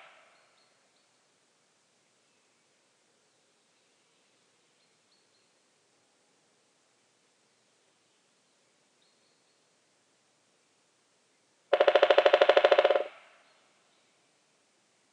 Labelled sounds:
Eurasian Three-toed Woodpecker (Picoides tridactylus)
- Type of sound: drumming